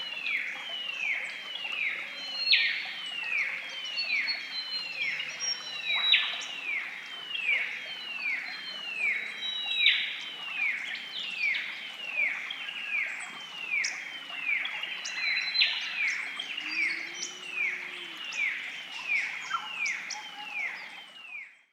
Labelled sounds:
Rufous Whistler (Pachycephala rufiventris)
- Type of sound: song